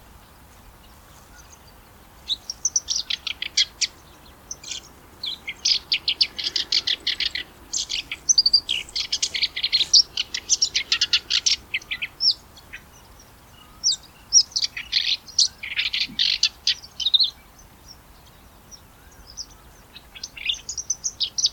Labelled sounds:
Black-browed Reed Warbler (Acrocephalus bistrigiceps)
- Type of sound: song